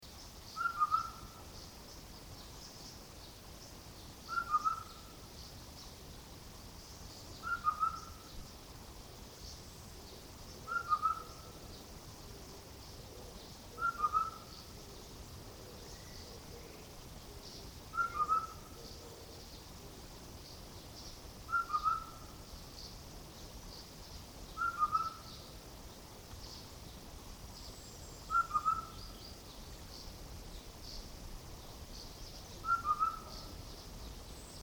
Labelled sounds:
Streak-breasted Scimitar Babbler (Pomatorhinus ruficollis)
- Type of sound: call
- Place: Rabdentse, West Sikkim, Sikkim, India
- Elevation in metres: 2000
- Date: 2016-02-17 06:23